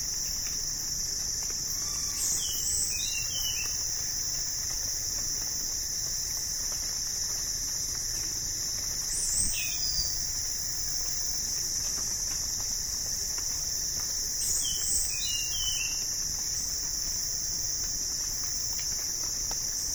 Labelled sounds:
Red-and-black Thrush (Geokichla mendeni)